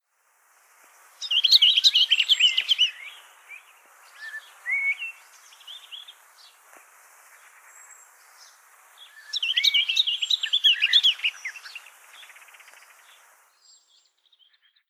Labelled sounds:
Lesser Whitethroat (Curruca curruca)
- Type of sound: song
- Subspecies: halimodendri
- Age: adult
- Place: Aman Kutan, Kashkadarya Province, Uzbekistan
- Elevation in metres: 1600
- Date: 2015-05-25 09:30